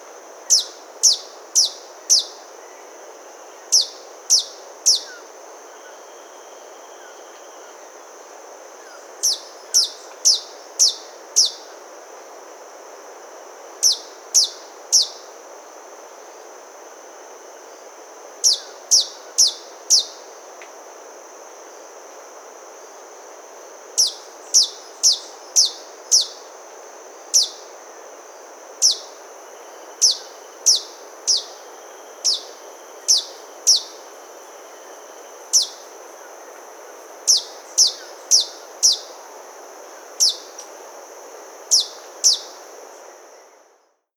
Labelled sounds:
Brown Violetear (Colibri delphinae)
- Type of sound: song